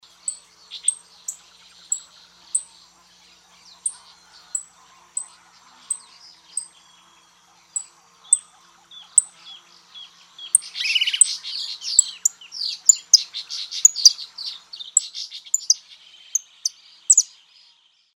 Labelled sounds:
Saffron Finch (Sicalis flaveola)
- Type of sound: call
- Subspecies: pelzelni
- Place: Fazenda Santa Tereza, Rio Pixaim, Mato Grosso, Brazil
- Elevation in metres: 110
- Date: 2000-09-19 07:13
- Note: Male in tree in pasture